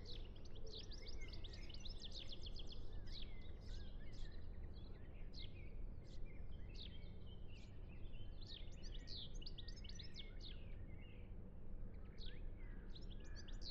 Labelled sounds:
Eurasian Tree Sparrow (Passer montanus)
- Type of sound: call